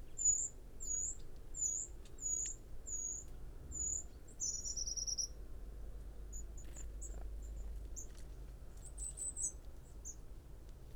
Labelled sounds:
Eurasian Treecreeper (Certhia familiaris)
- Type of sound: call